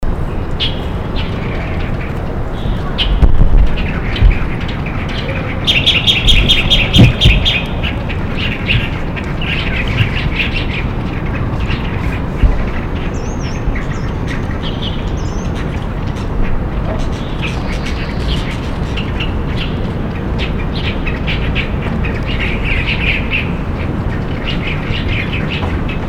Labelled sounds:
Light-vented Bulbul (Pycnonotus sinensis)
- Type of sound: Call
- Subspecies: formosae
- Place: National Taiwan Normal University Branch, Taipei, Taiwan
- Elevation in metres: 10
- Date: 2008-03-06 15:59
- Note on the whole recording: after two individual fought in the wire, the one make the voice gagagagagaga in 5 sec